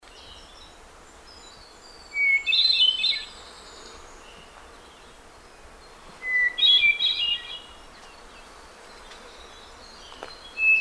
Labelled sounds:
Hermit Thrush (Catharus guttatus)
- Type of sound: song
- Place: Appalachian Trail, near New Found Gap, Sevier, Tennessee, United States
- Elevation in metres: 1700
- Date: 2013-06-23 07:30